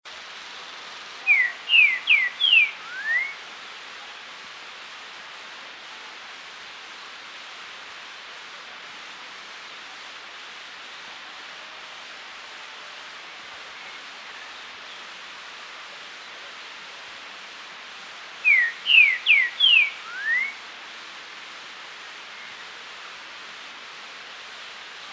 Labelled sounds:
Green-winged Saltator (Saltator similis)
- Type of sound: song
- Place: São Sebastião do Paraíso, Minas Gerais, Brazil
- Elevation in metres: 920
- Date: 2000-01-01 13:00
- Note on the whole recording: DCB 298-1, natural and after play-back